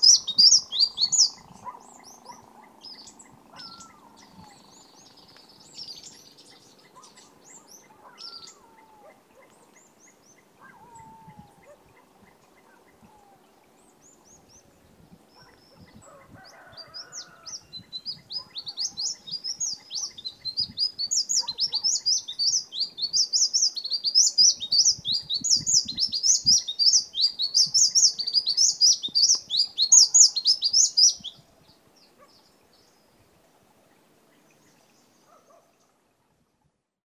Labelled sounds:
Spectacled Whitestart (Myioborus melanocephalus)
- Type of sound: song